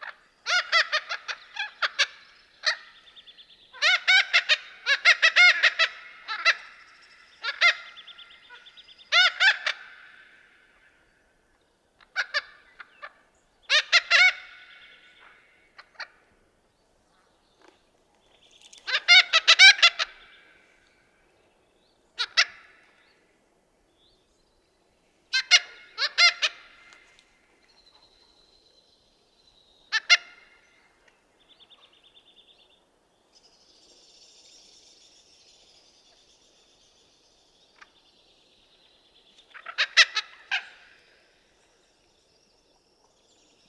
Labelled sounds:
Maroon-fronted Parrot (Rhynchopsitta terrisi)
- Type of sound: call